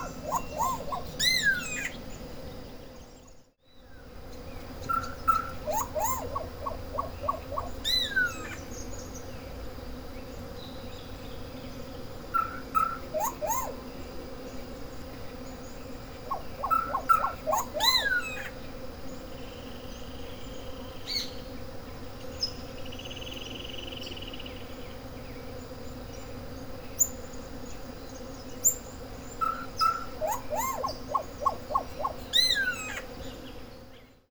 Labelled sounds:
Solitary Cacique (Cacicus solitarius)